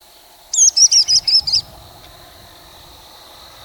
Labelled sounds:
Red-throated Pipit (Anthus cervinus)
- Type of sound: call
- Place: Happy Island, Hebei, China
- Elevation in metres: 2
- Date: 2010-09-26